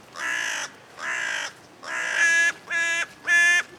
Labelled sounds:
Carrion Crow (Corvus corone)
- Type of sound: call
- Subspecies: corone
- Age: adult
- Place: Jardin des Plantes, Paris, Paris, Île-de-France, France
- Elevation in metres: 40
- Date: 2019-12-08 15:00
- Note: Two crows from the roost cawing at a feeding opportunity. Distance: <5m Equipment: Tascam DR-100mkIII + Sennheiser ME66/K6 + Rycote Super Softie Edits: none